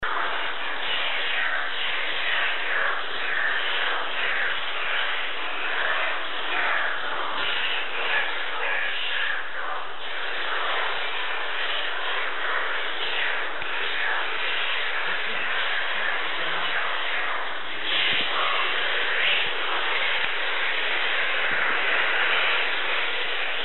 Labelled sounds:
Oilbird (Steatornis caripensis)
- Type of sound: song
- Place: Rio Claro, Doradal, Antioquia, Colombia
- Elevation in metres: 1500
- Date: 2009-07-04 10:00